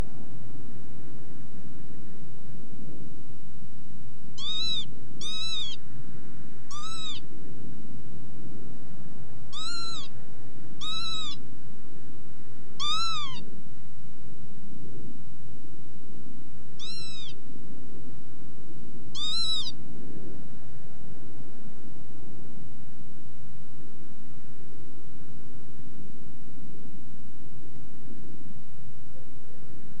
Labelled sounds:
Northern Lapwing (Vanellus vanellus)
- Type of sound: flight call
- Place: Carne, Wexford, County Wexford, Ireland
- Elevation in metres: 0
- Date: 2022-12-09 02:00